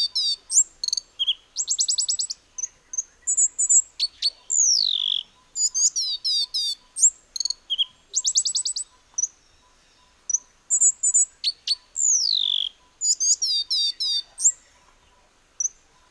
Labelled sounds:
Cassin's Flycatcher (Muscicapa cassini)
- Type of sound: song